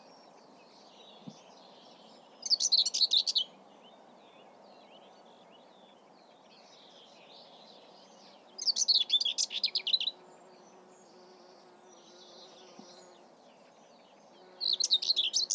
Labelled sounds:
Common Whitethroat (Curruca communis)
- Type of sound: song